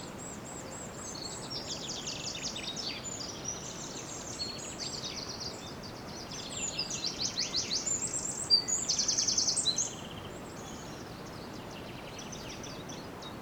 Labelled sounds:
Eurasian Wren (Troglodytes troglodytes)
- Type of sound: song